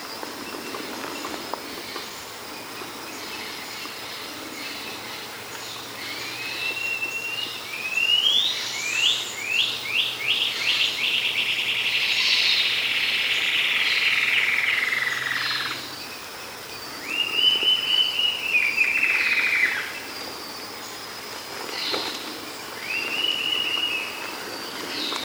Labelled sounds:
Rufous-margined Antwren (Herpsilochmus rufimarginatus)